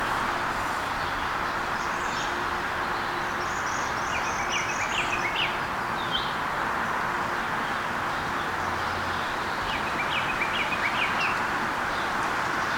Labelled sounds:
Northern Parula (Setophaga americana)
- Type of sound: song
- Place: Yard, Croton, New York, United States
- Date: 2015-05-08 09:55